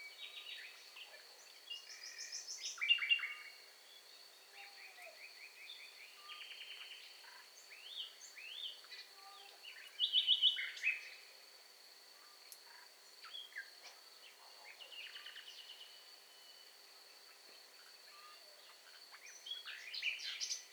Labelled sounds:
Common Nightingale (Luscinia megarhynchos)